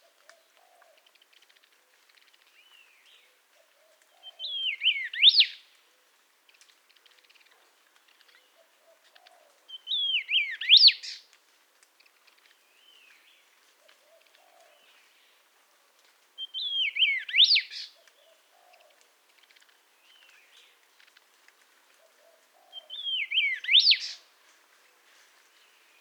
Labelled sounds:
Sunda Bush Warbler (Horornis vulcanius)
- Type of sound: song